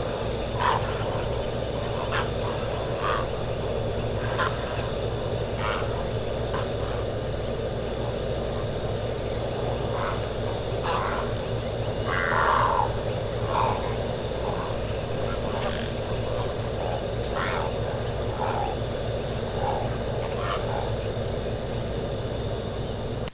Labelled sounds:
Cocoi Heron (Ardea cocoi)
- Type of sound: Calls at roost